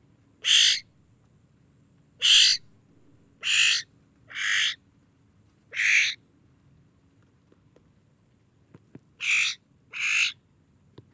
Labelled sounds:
Florida Scrub Jay (Aphelocoma coerulescens)
- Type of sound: call